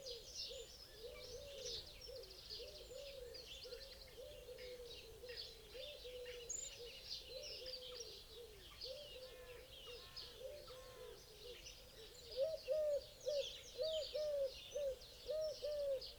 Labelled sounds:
Eurasian Collared Dove (Streptopelia decaocto)
- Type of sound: call